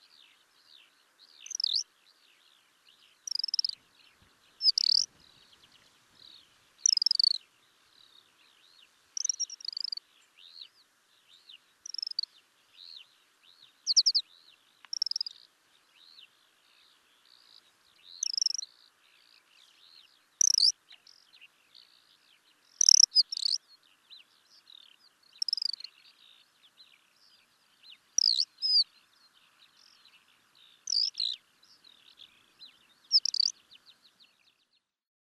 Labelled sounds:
Oriental Skylark (Alauda gulgula)
- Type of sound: call